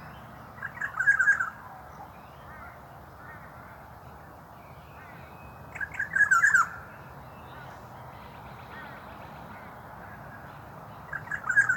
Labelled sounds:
Olive-backed Oriole (Oriolus sagittatus)
- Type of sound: song